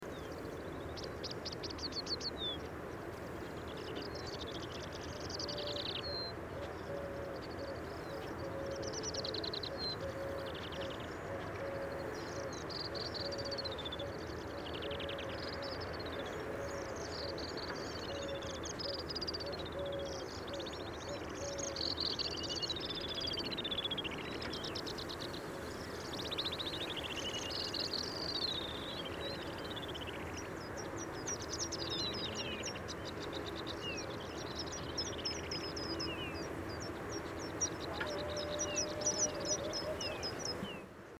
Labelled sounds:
Singing Bush Lark (Mirafra cantillans)
- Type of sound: song
- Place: Jarziz Farm, Oman
- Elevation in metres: 0
- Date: 2010-01-30 11:00
- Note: Lovely song